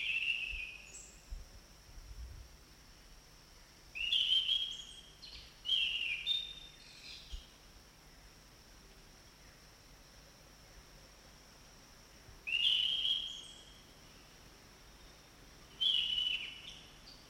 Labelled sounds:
Orange-sided Thrush (Geokichla peronii)
- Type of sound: song